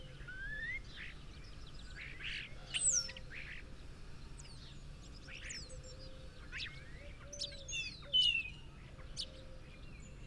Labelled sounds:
Common Starling (Sturnus vulgaris)
- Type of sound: call, flight call, mimicry/imitation, song
- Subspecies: vulgaris
- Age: adult
- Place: Ryedale District (near Helperthorpe), North Yorkshire, England, United Kingdom
- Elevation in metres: 80
- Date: 2021-01-17 10:08